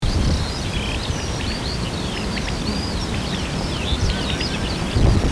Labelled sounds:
Common Quail (Coturnix coturnix)
- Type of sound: song
- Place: Nozay, Essonne, Île-de-France, France
- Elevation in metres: 160
- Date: 2014-06-14 15:00